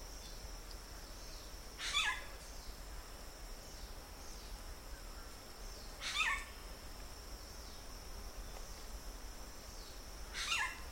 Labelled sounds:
Green Oriole (Oriolus flavocinctus)
- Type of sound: call